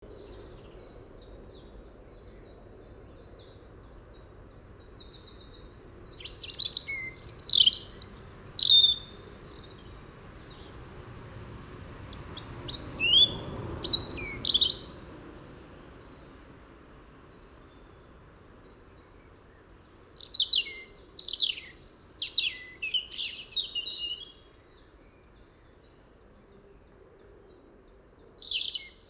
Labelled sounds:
European Robin (Erithacus rubecula)
- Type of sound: song
- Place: Paris, Paris, Île-de-France, France
- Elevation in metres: 50
- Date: 2013-06-14 08:00